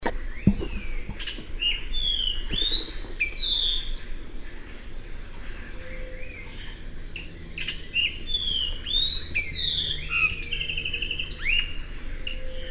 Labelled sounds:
Epaulet Oriole (Icterus cayanensis)
- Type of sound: song
- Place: Serra dos Carajás. Grota Funda road, Brazil
- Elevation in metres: 240
- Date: 2005-10-29 05:55
- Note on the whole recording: terra firme forest - two natural takes of single bird seen after playback